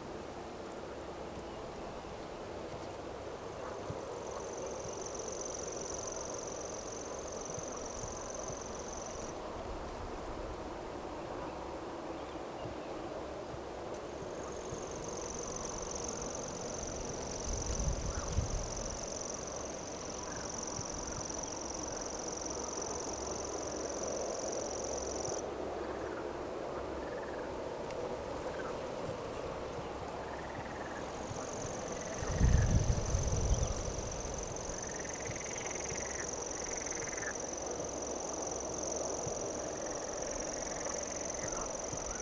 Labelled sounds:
Common Grasshopper Warbler (Locustella naevia)
- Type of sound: song